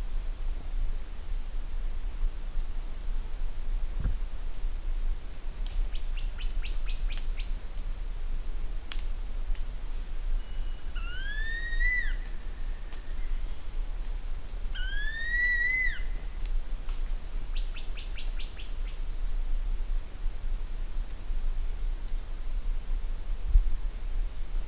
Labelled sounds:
Rufous-tailed Flatbill (Ramphotrigon ruficauda)